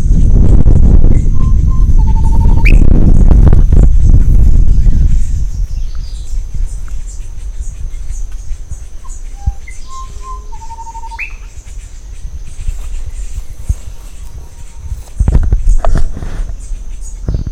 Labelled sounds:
Rufous-and-white Wren (Thryophilus rufalbus)